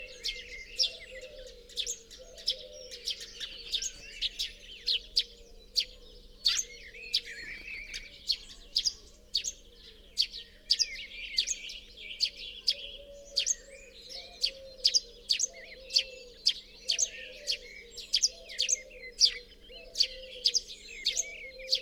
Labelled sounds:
Eurasian Tree Sparrow (Passer montanus)
- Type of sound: call
- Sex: male
- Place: Ryedale District (near Helperthorpe), North Yorkshire, England, United Kingdom
- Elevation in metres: 80
- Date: 2014-04-19 05:38
- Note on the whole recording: Tree sparrow call soundscape ... not filtered ... parabolic